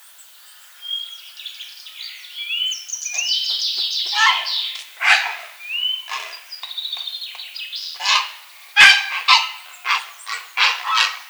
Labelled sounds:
Grey Heron (Ardea cinerea)
- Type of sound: call